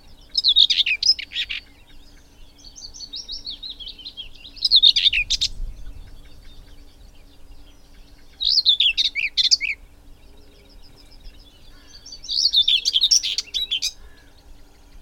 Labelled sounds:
Common Whitethroat (Curruca communis)